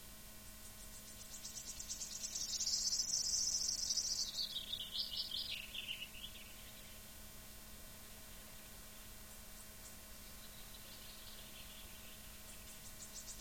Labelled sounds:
Wood Warbler (Phylloscopus sibilatrix)
- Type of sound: song